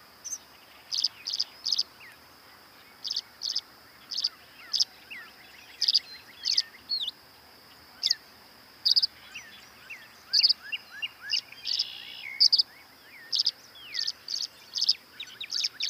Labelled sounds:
Tree Swallow (Tachycineta bicolor)